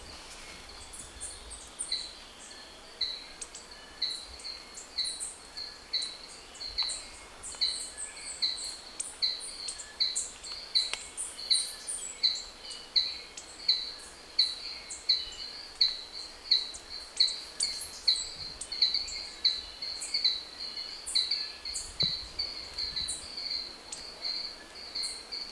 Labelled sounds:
Wedge-tailed Jery (Hartertula flavoviridis)
- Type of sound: call